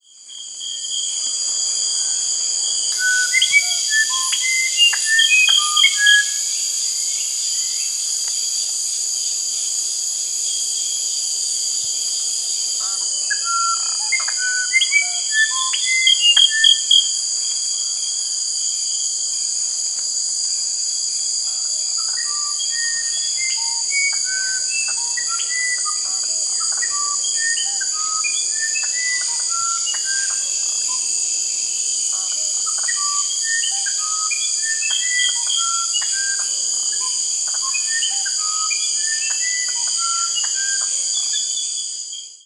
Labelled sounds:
Musician Wren (Cyphorhinus arada)
- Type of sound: song
- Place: Novo Airão, Amazonas, Brazil
- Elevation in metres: 70
- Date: 2019-04-01 18:01